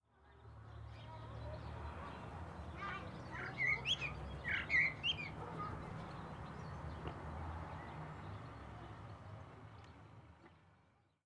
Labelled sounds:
Common Blackbird (Turdus merula)
- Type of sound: song
- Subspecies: merula
- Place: Hochdorf / Enz, Baden-Württemberg, Germany
- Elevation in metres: 360
- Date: 2022-03-20 14:02